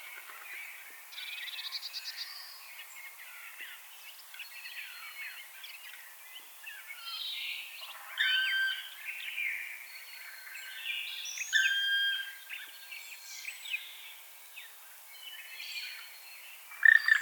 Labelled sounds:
Black Woodpecker (Dryocopus martius)